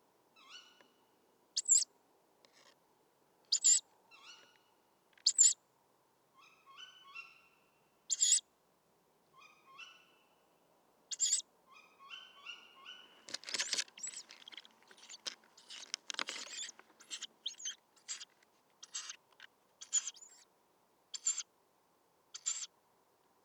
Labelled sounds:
Tawny Owl (Strix aluco)